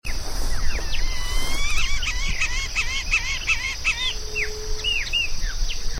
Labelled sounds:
White-tailed Hawk (Geranoaetus albicaudatus)
- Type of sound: song
- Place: Cristalina, Goiás, Brazil
- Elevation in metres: 920
- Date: 2009-09-19 07:00
- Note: Vocalizou quando voou do ninho - Córrego Cristal, savana com morros